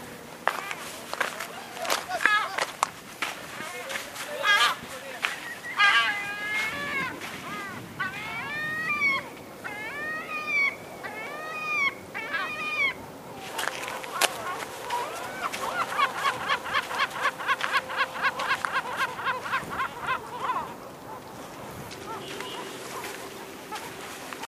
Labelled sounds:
Lesser Black-backed Gull (Larus fuscus)
- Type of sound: call